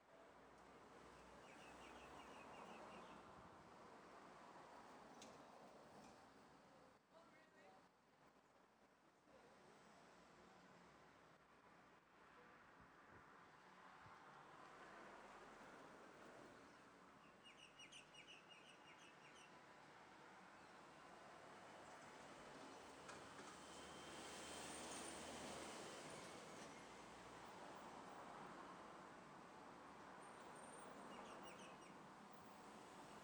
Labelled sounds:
Common Myna (Acridotheres tristis)
- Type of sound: song